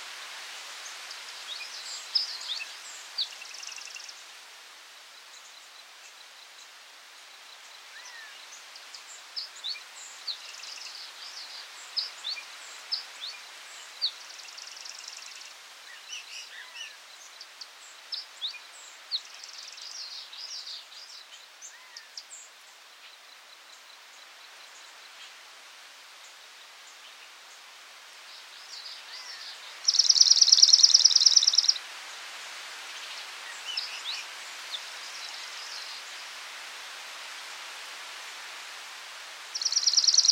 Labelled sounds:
Swamp Sparrow (Melospiza georgiana)
- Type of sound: song